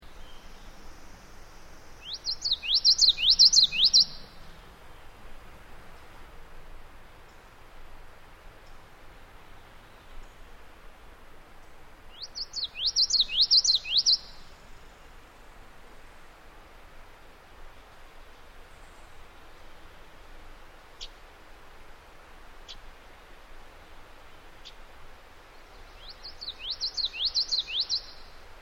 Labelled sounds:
Common Yellowthroat (Geothlypis trichas)
- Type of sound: call, song
- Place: Yale-Meyers Forest, Union, Tolland County, Connecticut, United States
- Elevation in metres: 240
- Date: 2014-06-08 19:00
- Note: Natural sound. One of many of this species in a large brushy clearing